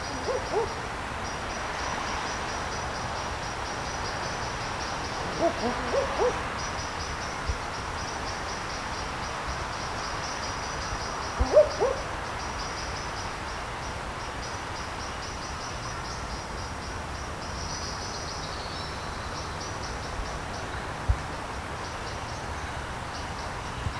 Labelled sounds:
Barking Owl (Ninox connivens)
- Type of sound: duet, song
- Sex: female, male
- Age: adult
- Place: Wangaratta, Wangaratta Rural City, Victoria, Australia
- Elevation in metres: 150
- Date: 2021-07-04 17:00
- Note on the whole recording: Birds sitting in tree close to Roost tree above small creek , Some road noise and rain noise heard. Volume normalised in Audacity . no other processing